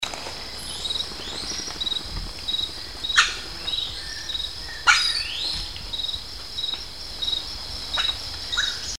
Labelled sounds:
Chestnut-capped Piha (Lipaugus weberi)
- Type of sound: song
- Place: Reserva La Forzosa (Vereda Roble arriba), Anori, Antioquia, Colombia
- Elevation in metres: 1800
- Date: 2000-06-03 15:00